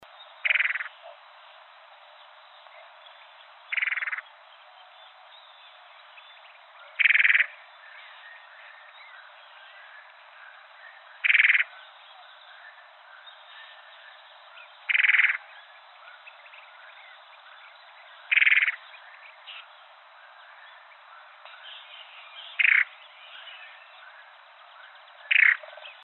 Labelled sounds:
Chalk-browed Mockingbird (Mimus saturninus)
- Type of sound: call
- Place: Inhotim, Brumadinho, Minas Gerais State, Brazil
- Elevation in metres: 800
- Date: 2009-12-19 06:13